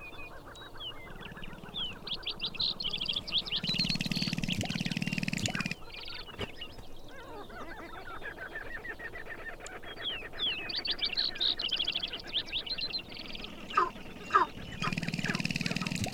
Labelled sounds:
Sharp-tailed Grouse (Tympanuchus phasianellus)